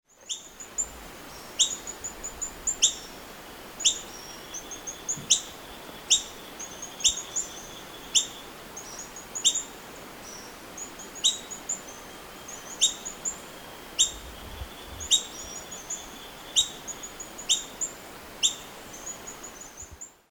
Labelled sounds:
Montane Foliage-gleaner (Anabacerthia striaticollis)
- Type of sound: call, calls
- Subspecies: montana
- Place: Napo: Cord. de los Guacamayos (1700-1800 m), Ecuador
- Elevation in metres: 1750